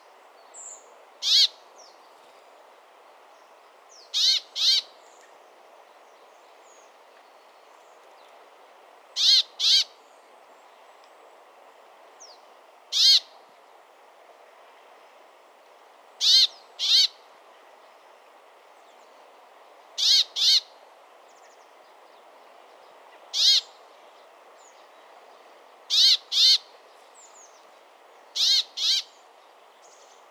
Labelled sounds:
Brambling (Fringilla montifringilla)
- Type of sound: call
- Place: Holmögadd, Västerbottens län, Sweden
- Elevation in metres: 0
- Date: 2018-10-20 10:00